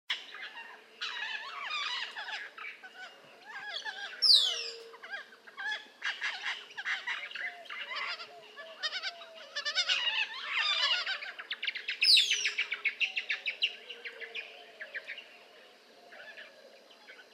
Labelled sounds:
White-fronted Amazon (Amazona albifrons)
- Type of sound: call
- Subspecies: saltuensis
- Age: adult
- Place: Cañón Cieneguilla, Alamos, Sonora, MX, Mexico
- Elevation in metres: 500
- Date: 2019-07-25 07:23
- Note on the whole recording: a couple of dozen birds, mostly perched, but also some going back and forth regularly; interval altered at 0:21, 3:17, 5:47 (after which four and then two in flight, plus many others perched), and 6:58